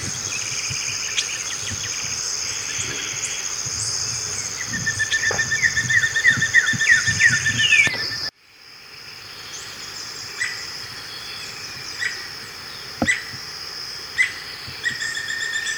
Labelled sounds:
Spot-breasted Woodpecker (Colaptes punctigula)
- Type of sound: call